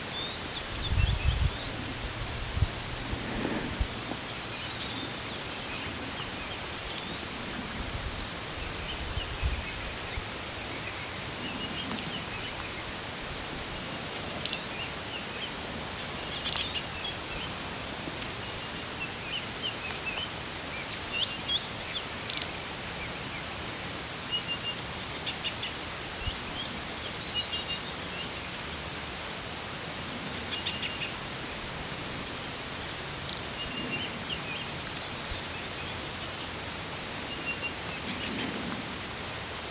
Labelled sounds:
Long-billed Crombec (Sylvietta rufescens)
- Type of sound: song
- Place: Grahamstown, Western District, Eastern Cape, South Africa
- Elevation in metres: 480
- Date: 2015-06-06 08:30
- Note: Very high pitched trills given by a feeding bird. Volume enhanced slightly